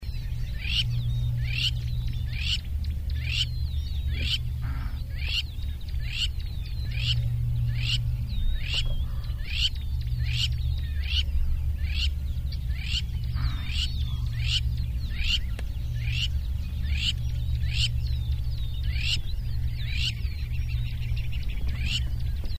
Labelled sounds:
Crowned Lapwing (Vanellus coronatus)
- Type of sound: alarm call
- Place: Entabeni Biosphere Reserve, South Africa
- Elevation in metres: 1282
- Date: 2010-01-13 05:30